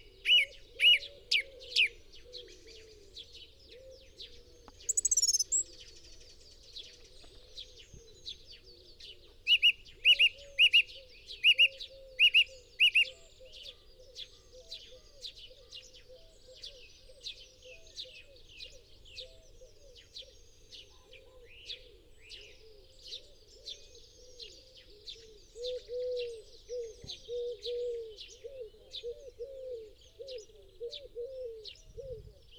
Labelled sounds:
Song Thrush (Turdus philomelos)
- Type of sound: song